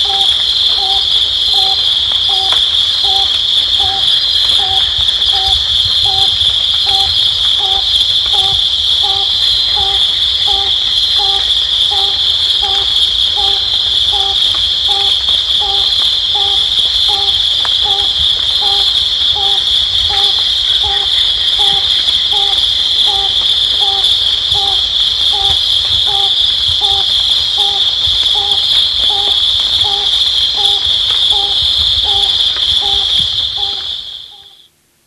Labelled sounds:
Makira Owl (Athene roseoaxillaris)
- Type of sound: song